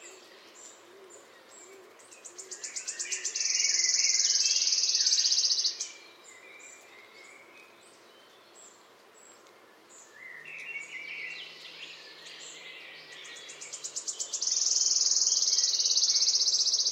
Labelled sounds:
Wood Warbler (Phylloscopus sibilatrix)
- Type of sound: song